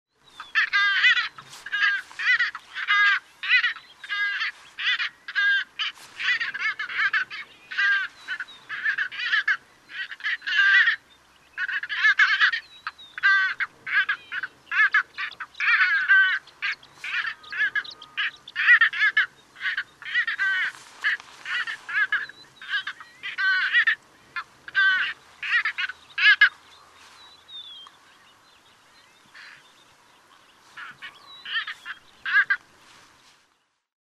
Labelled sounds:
White-bellied Bustard (Eupodotis senegalensis)
- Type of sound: call
- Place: Chelmsford Nature Reserve, Kwazulu-Natal, South Africa
- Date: 2014-10-26 08:00